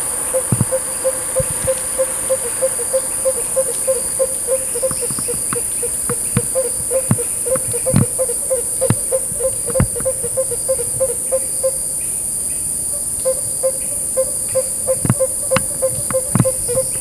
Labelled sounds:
Red-crowned Barbet (Psilopogon rafflesii)
- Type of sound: call